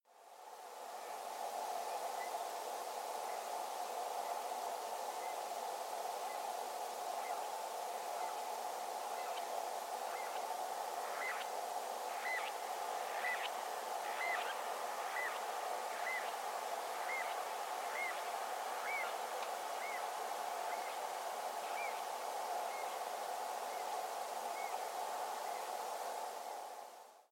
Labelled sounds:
Little Ringed Plover (Charadrius dubius)
- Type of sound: nocturnal flight call, song
- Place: Bekemaheerd, Groningen, Groningen, Netherlands
- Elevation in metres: 0
- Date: 2020-04-17 03:30